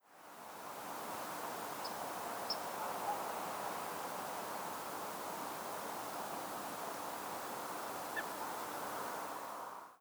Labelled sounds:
Eurasian Coot (Fulica atra)
- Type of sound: nocturnal flight call
- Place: Tartu, Tartu City, Tartu maakond, Estonia
- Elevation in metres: 70
- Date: 2022-04-12 01:30